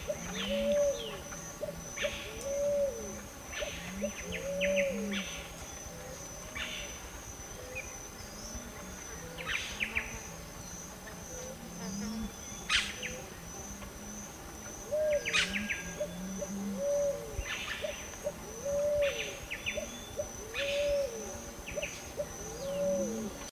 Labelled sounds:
Pale-vented Pigeon (Patagioenas cayennensis)
- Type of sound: song